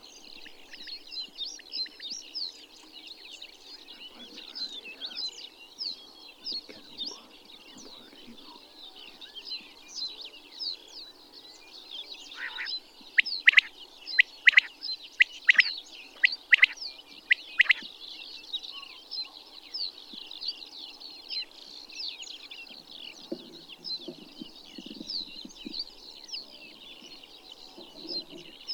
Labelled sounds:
Common Quail (Coturnix coturnix)
- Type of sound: song